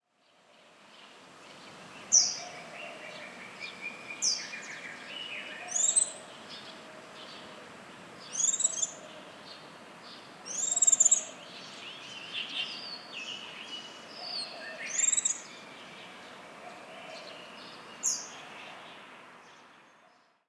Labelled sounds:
Swinhoe's White-eye (Zosterops simplex)
- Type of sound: call
- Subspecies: simplex
- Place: Tianlin Community, Shanghai, China
- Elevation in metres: 10
- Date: 2023-04-23 07:00